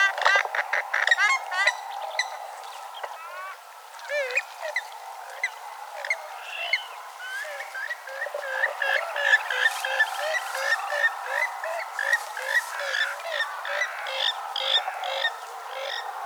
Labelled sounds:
Western Swamphen (Porphyrio porphyrio)
- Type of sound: call, song
- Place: Vauvert, Gard, Occitanie, France
- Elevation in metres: 0
- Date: 2017-03-05 07:00